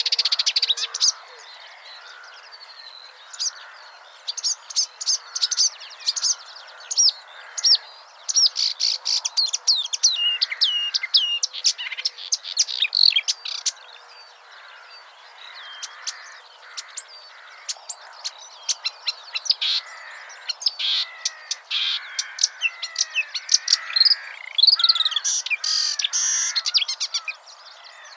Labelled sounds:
Marsh Warbler (Acrocephalus palustris)
- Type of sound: song